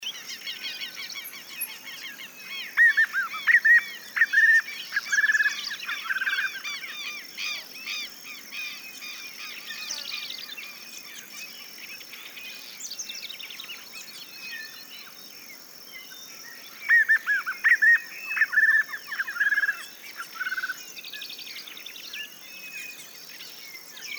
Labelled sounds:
White-eared Puffbird (Nystalus chacuru)
- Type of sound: song
- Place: Lomas de Arena, Santa Cruz, Bolivia
- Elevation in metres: 420
- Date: 2014-09-08 08:00
- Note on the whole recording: Natural song from a pair (same as in XC197037) perched about 3m up in small 'palo verde-like' trees in open grassy area with semi-deciduous scrub. When singing, sits upright, tugging tail downward (naturally held about 15 degrees from vertical below body)